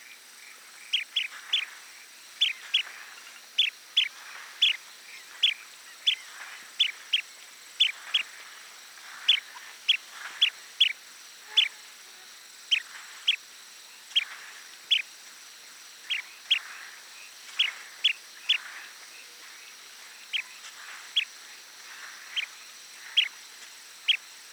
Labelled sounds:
Collared Plover (Charadrius collaris)
- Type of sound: alarm call, call, flight call
- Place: Rio Guaporé, Costa Marques, Rondônia, Brazil
- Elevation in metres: 130
- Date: 2001-11-29 17:55
- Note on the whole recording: DCB 377-15